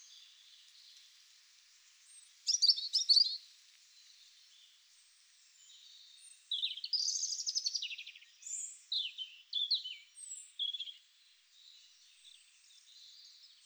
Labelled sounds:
European Robin (Erithacus rubecula)